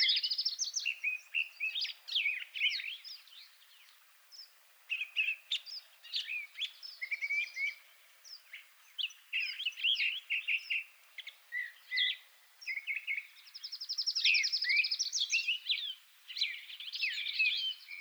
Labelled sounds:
Crissal Thrasher (Toxostoma crissale)
- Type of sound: song